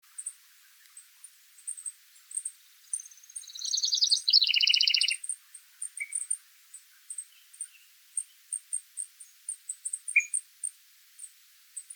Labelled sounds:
Ash-throated Flycatcher (Myiarchus cinerascens)
- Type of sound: call
- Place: Geneva, Jefferson County, Oregon, United States
- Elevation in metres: 850
- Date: 2018-06-09 10:43